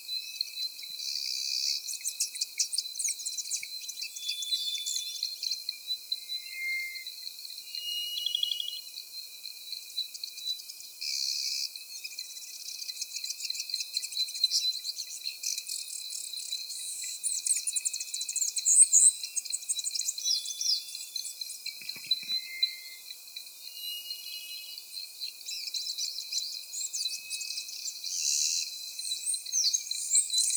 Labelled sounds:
Antillean Siskin (Spinus dominicensis)
- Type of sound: song
- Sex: male
- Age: adult
- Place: Reserva Científica Ebano Verde, Dominican Republic
- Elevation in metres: 1200
- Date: 2023-06-30 18:00